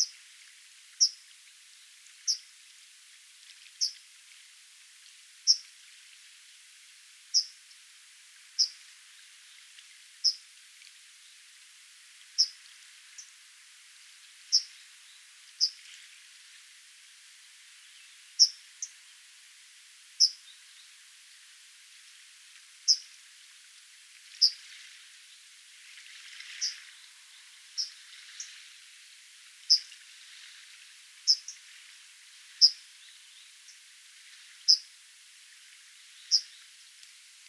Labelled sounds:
Yellowhammer (Emberiza citrinella)